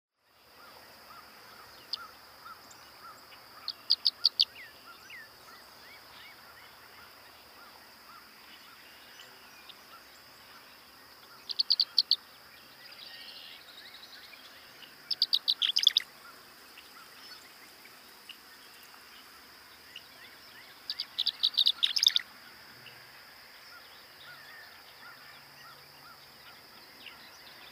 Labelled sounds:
Tree Swallow (Tachycineta bicolor)
- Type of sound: call, flight call, song
- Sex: male
- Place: Red Slough Wildlife Management Area, McCurtain County, Oklahoma, United States
- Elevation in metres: 100
- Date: 2015-05-23 07:39
- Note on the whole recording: mostly singing (singing starts at 0:33) from top of nest box, some interactions with three females and another male a few brief flights, including at end of recording, a female may have called a little towards the end of recording and perhaps elsewhere